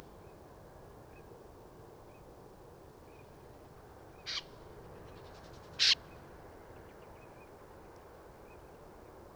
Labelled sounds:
Common Snipe (Gallinago gallinago)
- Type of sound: call, flight call
- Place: Tacumshin Lake (East End), County Wexford, Ireland
- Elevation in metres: 0
- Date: 2024-01-07 23:00
- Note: Nocturnal, two clear calls. Wingbeats